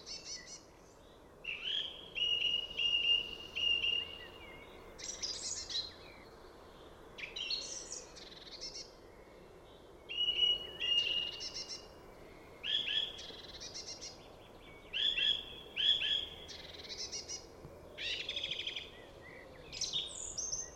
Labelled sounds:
Song Thrush (Turdus philomelos)
- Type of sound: song